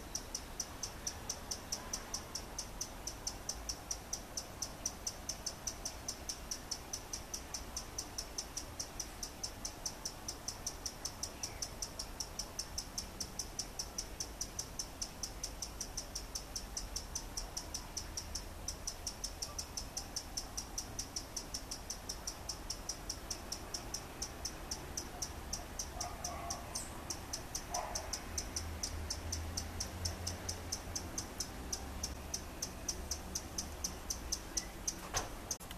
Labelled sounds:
White-throated Hummingbird (Leucochloris albicollis)